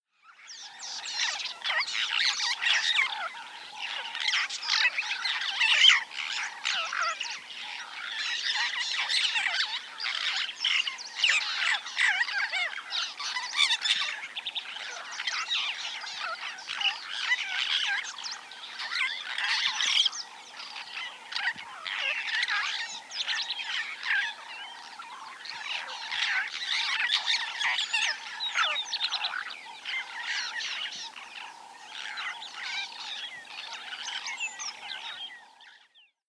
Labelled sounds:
Burchell's Starling (Lamprotornis australis)
- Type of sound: song
- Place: Just N of Satara Rest Camp, Kruger National Park, Mpumalanga, South Africa
- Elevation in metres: 280
- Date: 1994-12-01 07:30